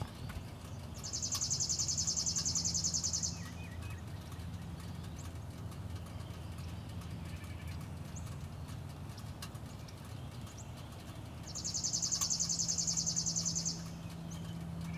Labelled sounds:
Chipping Sparrow (Spizella passerina)
- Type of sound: song
- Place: 9 (near Shreveport), Caddo Parish, Louisiana, United States
- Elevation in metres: 60
- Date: 2015-04-06 07:41
- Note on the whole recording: Natural song/ alternate primary. No playback. BLJA, AMCR, FICR, AMRO, others also present. Suburban, somewhat orchard-like. Light mist. Unsure whether lingering wintering or breeding. The neighborhood has both